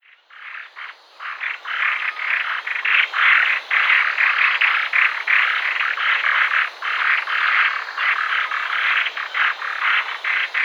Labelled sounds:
Chestnut-crowned Laughingthrush (Trochalopteron erythrocephalum)
- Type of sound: call
- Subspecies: kali
- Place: Kalsee Eco-Lodge, Annapurna, Pokhara, Nepal
- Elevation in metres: 1900
- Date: 2023-10-29 08:49